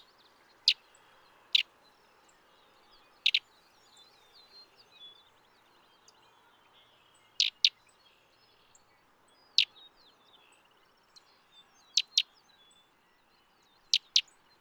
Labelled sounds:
Sedge Wren (Cistothorus stellaris)